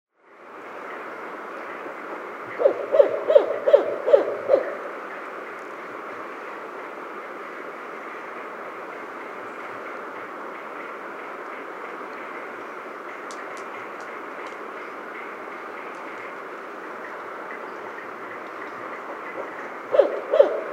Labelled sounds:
Rufous-legged Owl (Strix rufipes)
- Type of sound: song
- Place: PN Puyehue-Aguas Calientes, X Región, Chile
- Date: 2018-12-03 21:30